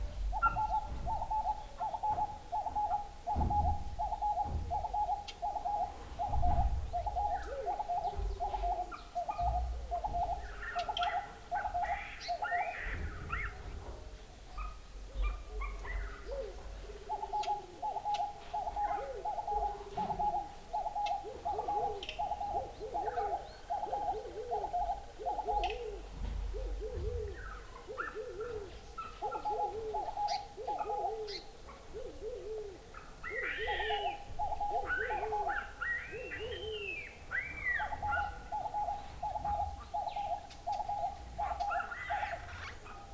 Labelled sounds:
Vinaceous Dove (Streptopelia vinacea)
- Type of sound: song
- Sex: male
- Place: Bahr Rosa, Barh Azoum, Salamat, Chad
- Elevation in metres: 420
- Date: 2024-02-10 06:40